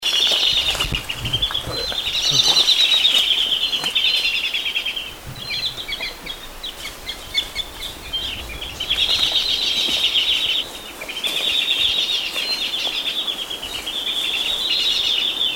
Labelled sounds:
Spot-breasted Heleia (Heleia muelleri)
- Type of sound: song
- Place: camplong Timor, Indonesia
- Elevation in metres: 110
- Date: 2015-06-20 08:30